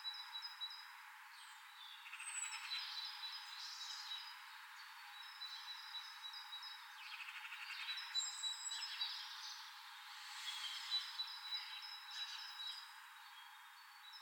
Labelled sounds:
Great Tit (Parus major)
- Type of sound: call